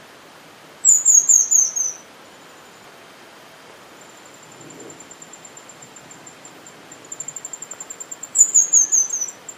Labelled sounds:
Pin-tailed Manakin (Ilicura militaris)
- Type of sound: song
- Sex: male
- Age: adult
- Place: Botumirim, Minas Gerais, Brazil
- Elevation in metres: 950
- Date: 2020-01-13 16:17